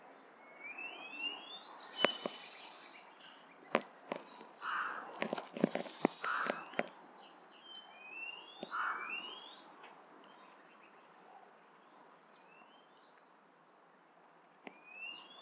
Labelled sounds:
Common Starling (Sturnus vulgaris)
- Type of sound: song
- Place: Bobingen / Schwettinger -in Bayern, Germany
- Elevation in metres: 516
- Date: 2020-09-13